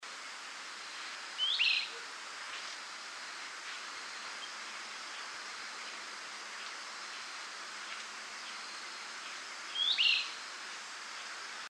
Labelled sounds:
Long-tailed Tyrant (Colonia colonus)
- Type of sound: song
- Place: Rio Vermelho, Barra do Una, São Sebastião, São Paulo, Brazil
- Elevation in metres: 10
- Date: 2004-08-16 10:40
- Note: DCB 477-25